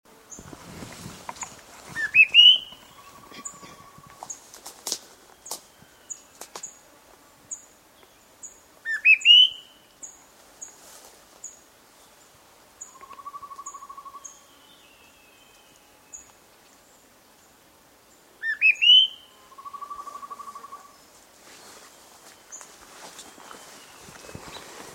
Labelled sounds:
Slender-billed Scimitar Babbler (Pomatorhinus superciliaris)
- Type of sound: call, song
- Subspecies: intextus
- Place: Mount Victoria, Myanmar
- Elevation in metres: 2800
- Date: 2013-11-17 10:00
- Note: Streak-breasted Scimitar babbler was also seen together with slender-billed